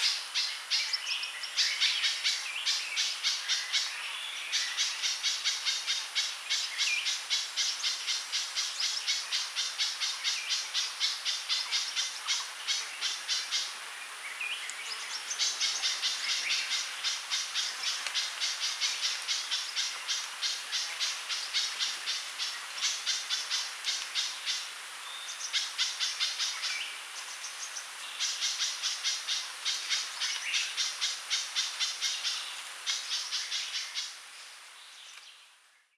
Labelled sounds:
Little Spiderhunter (Arachnothera longirostra)
- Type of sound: song